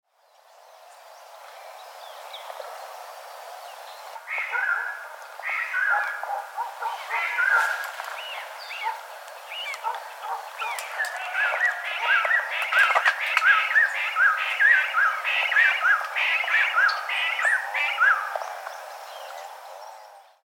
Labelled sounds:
Bearded Wood Partridge (Dendrortyx barbatus)
- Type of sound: call
- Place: Sierra de Ocotitlan, Mexico
- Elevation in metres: 1250
- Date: 2016-03-01 10:30